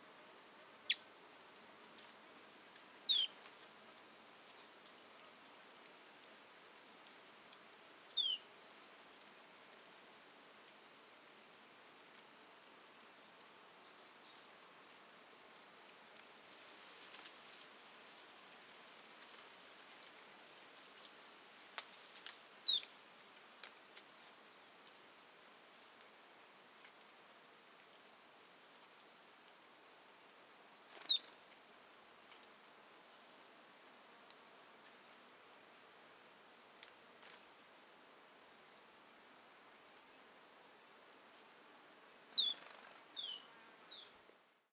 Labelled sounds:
Reunion Grey White-eye (Zosterops borbonicus)
- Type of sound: call